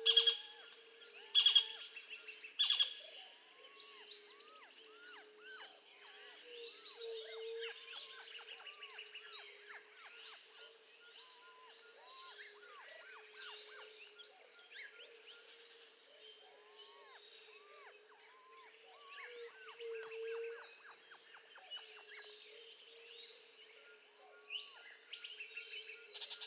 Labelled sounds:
Citreoline Trogon (Trogon citreolus)
- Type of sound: song